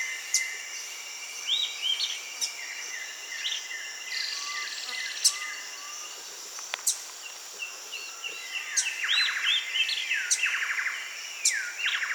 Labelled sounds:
Yungas Tyrannulet (Phyllomyias weedeni)
- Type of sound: song